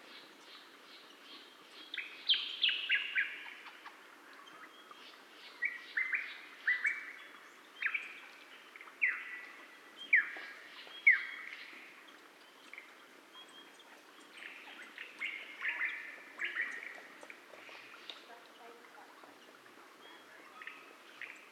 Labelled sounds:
White-eared Honeyeater (Nesoptilotis leucotis)
- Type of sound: song